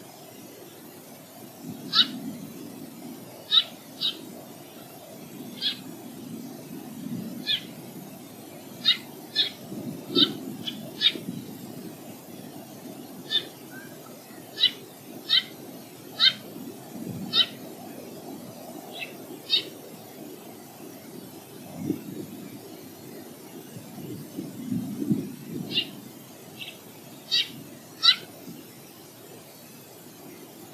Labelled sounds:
Eurasian Tree Sparrow (Passer montanus)